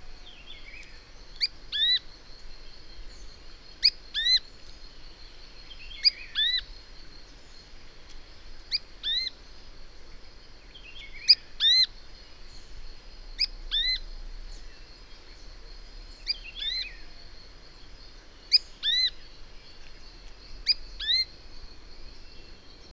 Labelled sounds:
Stripe-breasted Spinetail (Synallaxis cinnamomea)
- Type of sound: song